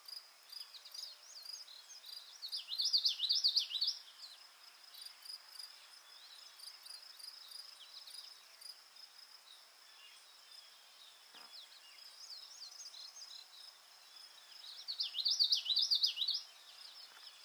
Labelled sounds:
Common Yellowthroat (Geothlypis trichas)
- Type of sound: song
- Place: Franklin Township, Somerset County, New Jersey, United States
- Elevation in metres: 30
- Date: 2016-06-21 11:00